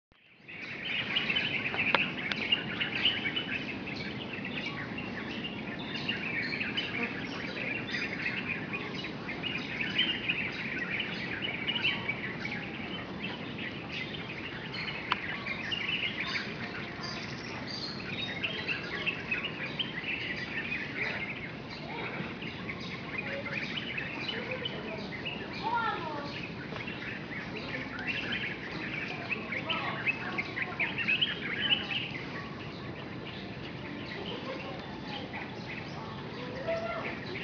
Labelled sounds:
Yellow-vented Bulbul (Pycnonotus goiavier)
- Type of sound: call
- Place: La Loma Catholic Cemetery, Caloocan City, Metro Manila, Philippines
- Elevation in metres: 20
- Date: 2013-12-31 07:03
- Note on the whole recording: A feeding flock of Pycnonotus goiavier amongst a tall Eucalyptus deglupta (?). The flock is augmented by birds coming from a nearby tree as others leave the feeding tree. Song of Rhipidura nigrotorquis and Geopelia striata can also be heard